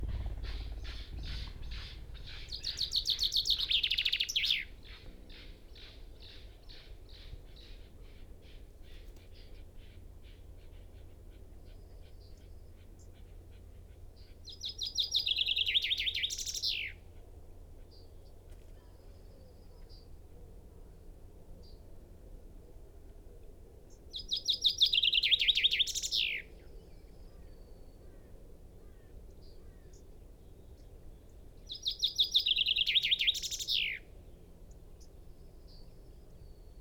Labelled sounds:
Common Chaffinch (Fringilla coelebs)
- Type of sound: song
- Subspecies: coelebs
- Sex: male
- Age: adult
- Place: Ryedale District (near West Lutton), North Yorkshire, England, United Kingdom
- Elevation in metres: 100
- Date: 2021-04-17 07:17